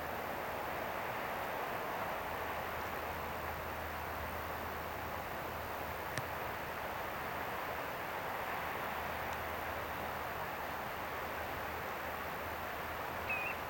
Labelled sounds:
Common Ringed Plover (Charadrius hiaticula)